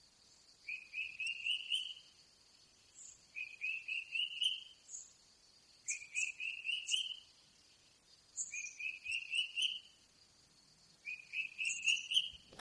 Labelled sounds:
Square-tailed Drongo-Cuckoo (Surniculus lugubris)
- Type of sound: song